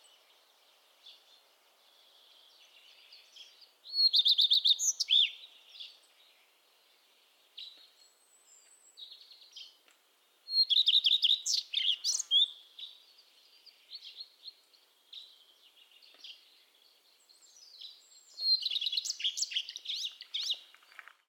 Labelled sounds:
Common Redstart (Phoenicurus phoenicurus)